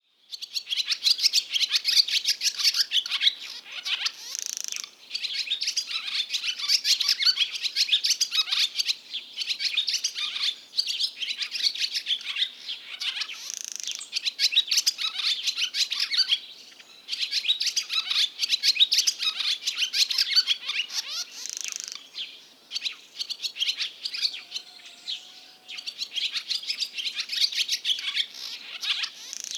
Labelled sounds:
Barn Swallow (Hirundo rustica)
- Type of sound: song
- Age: adult
- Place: Gmina Narewka (near Siemianówka), Powiat hajnowski, Podlaskie, Poland
- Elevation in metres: 150
- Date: 2021-07-23 04:10